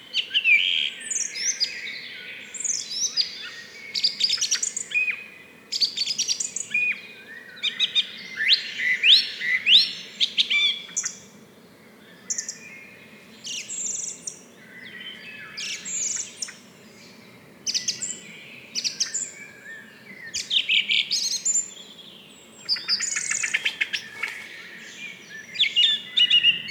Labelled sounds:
Song Thrush (Turdus philomelos)
- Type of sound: song